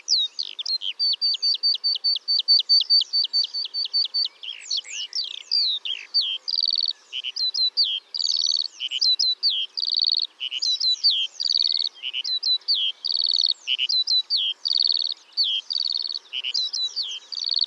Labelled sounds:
Eurasian Skylark (Alauda arvensis)
- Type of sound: song